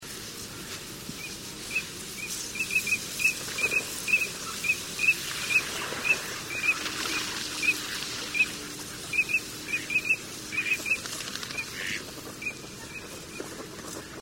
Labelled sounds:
Eurasian Teal (Anas crecca)
- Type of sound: alarm call, call
- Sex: female, male
- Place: Estany d'Ivars-Vilasana, El Pla d'Urgell, Catalunya, Spain
- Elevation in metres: 240
- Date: 2022-02-11 16:30
- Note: Calls when a marsh harrier flies over the reed bed